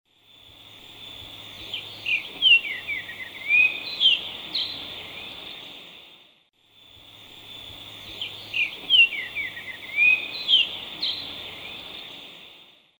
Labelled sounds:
Streaked Saltator (Saltator striatipectus)
- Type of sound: song
- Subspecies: peruvianus
- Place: Zamora-Chinchipe: 4 km S of Valladolid, Ecuador
- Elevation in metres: 1350